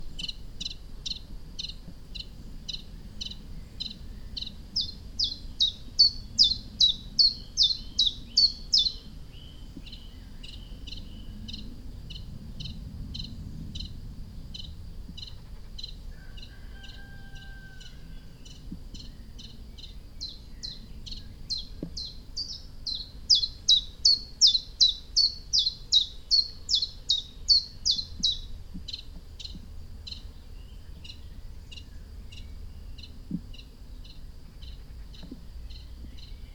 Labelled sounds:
Common Chiffchaff (Phylloscopus collybita)
- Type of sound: song
- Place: Ordizan, Hautes-Pyrénées, Languedoc-Roussillon Midi-Pyrénées, France
- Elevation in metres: 500
- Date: 2016-06-15 07:00